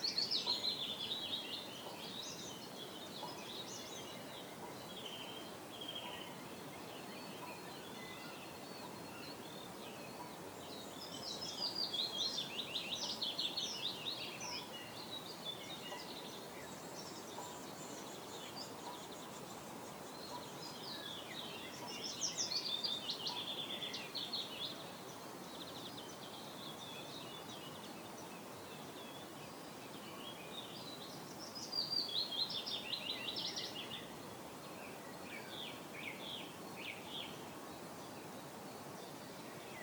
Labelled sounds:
Willow Warbler (Phylloscopus trochilus)
- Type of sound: song